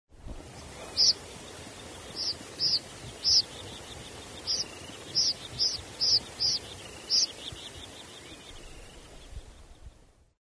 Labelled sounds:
Andean Swallow (Orochelidon andecola)
- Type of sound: flight call
- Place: Farellones-Valle Nevado Road, Chile
- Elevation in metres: 2400
- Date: 2007-12-23 07:00